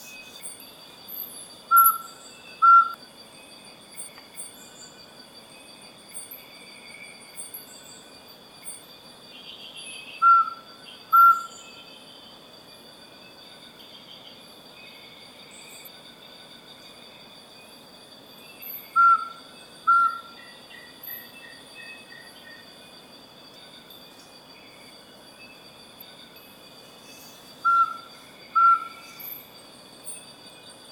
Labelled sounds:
Mountain Scops Owl (Otus spilocephalus)
- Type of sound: call
- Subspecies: luciae
- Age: adult
- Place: Botanical Gardens, Mount Kinabalu, Sabah, Borneo, Malaysia
- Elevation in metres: 1600
- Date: 2022-08-29 04:30